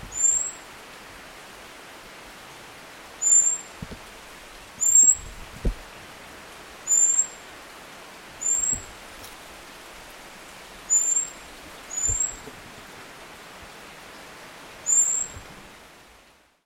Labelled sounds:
Wrenthrush (Zeledonia coronata)
- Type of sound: call